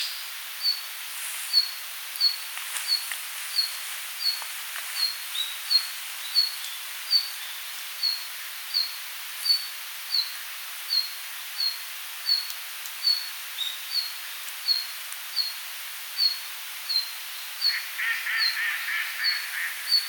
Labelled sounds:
Red-flanked Bluetail (Tarsiger cyanurus)